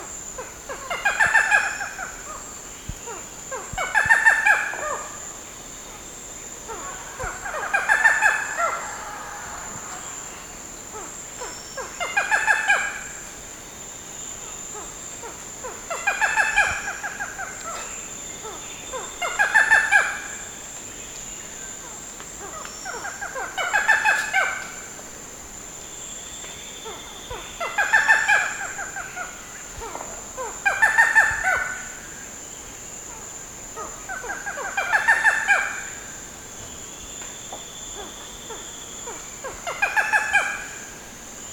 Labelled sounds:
Lined Forest Falcon (Micrastur gilvicollis)
- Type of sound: song
- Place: Atta Canopy Walkway Lodge, Guyana
- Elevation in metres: 90
- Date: 2015-02-02 08:00